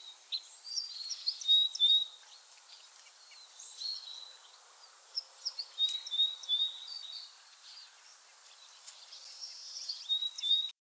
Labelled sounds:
Red Crossbill (Loxia curvirostra)